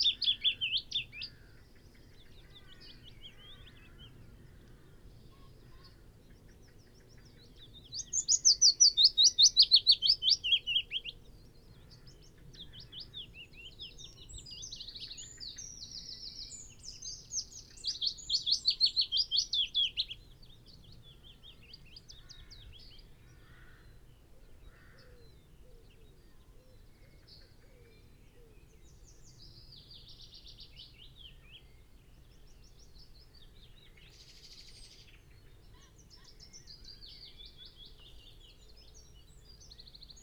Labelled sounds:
Willow Warbler (Phylloscopus trochilus)
- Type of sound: song